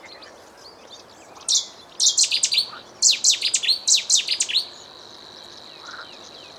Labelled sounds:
Cetti's Warbler (Cettia cetti)
- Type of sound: song
- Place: Lexmond, Vijfheerenlanden, Zuid-Holland, Netherlands
- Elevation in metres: 1
- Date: 2020-06-01 6:20